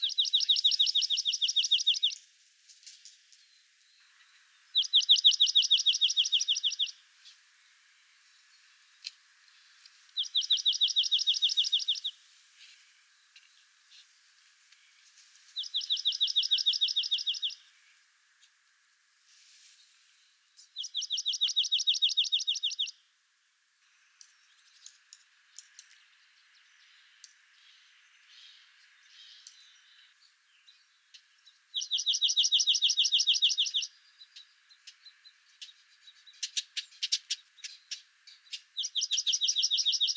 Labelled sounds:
Dark-eyed Junco (Junco hyemalis)
- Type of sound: song